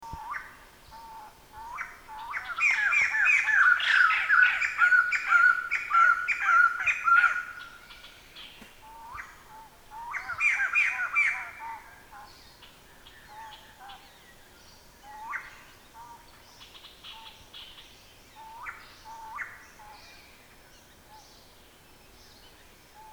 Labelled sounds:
White-crested Laughingthrush (Garrulax leucolophus)
- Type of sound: song
- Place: Sangkrous Preychheu Community Forest, Cambodia
- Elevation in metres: 60
- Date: 2010-11-12 07:40